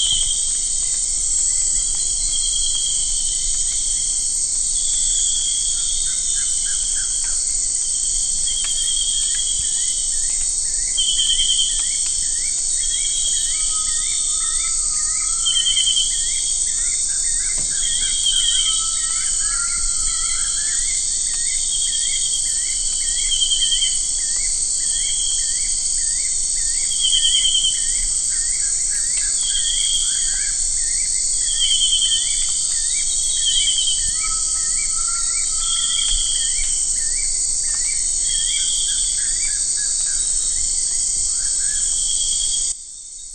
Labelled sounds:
Spotted Puffbird (Bucco tamatia)
- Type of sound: song